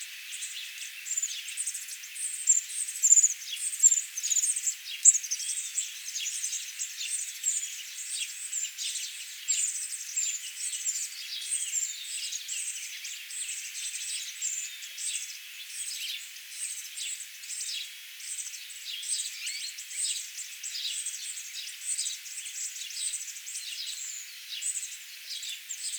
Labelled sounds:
American Bushtit (Psaltriparus minimus)
- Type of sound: call
- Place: Mexico City, Federal District, laguna de San Gregorio Atpulco, Mexico
- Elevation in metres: 2200
- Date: 2020-07-20 07:30
- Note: mic parabólico MA1Len 13 en Tascam DR40X